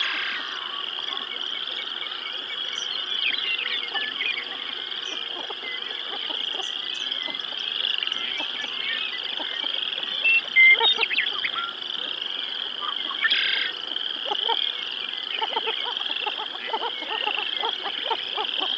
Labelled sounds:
Wilson's Phalarope (Phalaropus tricolor)